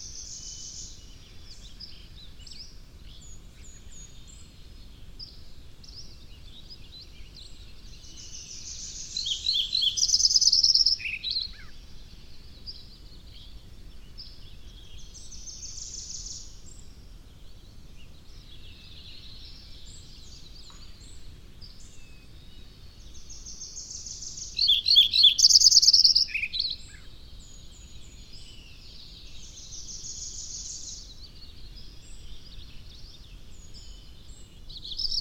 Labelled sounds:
Lincoln's Sparrow (Melospiza lincolnii)
- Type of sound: song